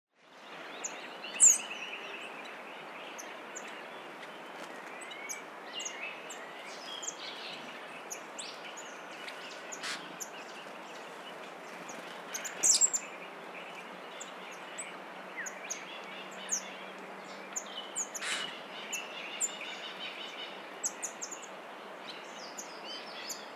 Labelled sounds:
Brassy-breasted Tanager (Tangara desmaresti)
- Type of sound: call, song
- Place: Delfim Moreira, Delfim Moreira, Minas Gerais, Brazil
- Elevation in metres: 1800
- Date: 2015-01-18 07:58